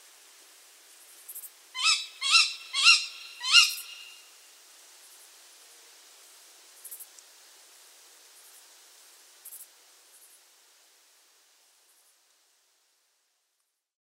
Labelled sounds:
Tawny Owl (Strix aluco)
- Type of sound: call